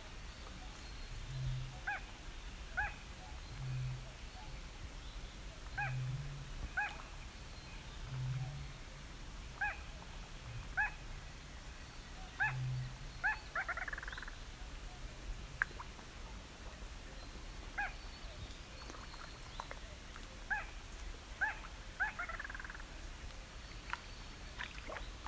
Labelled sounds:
Little Crake (Zapornia parva)
- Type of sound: song